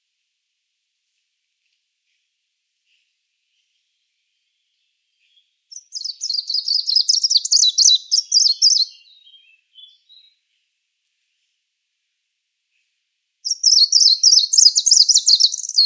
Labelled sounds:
Greenish Warbler (Phylloscopus trochiloides)